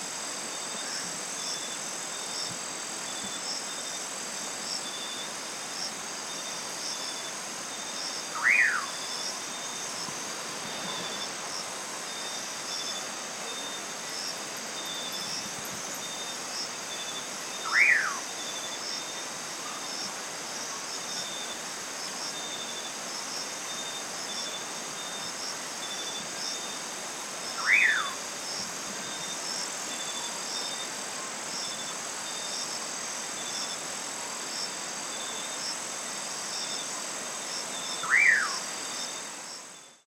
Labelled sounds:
Pauraque (Nyctidromus albicollis)
- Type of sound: song